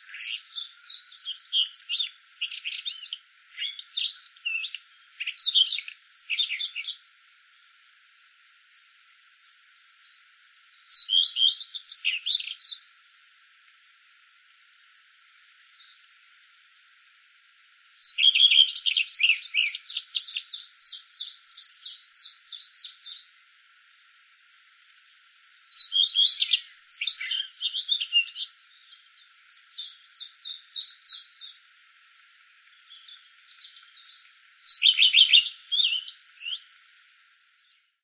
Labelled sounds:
Common Redstart (Phoenicurus phoenicurus)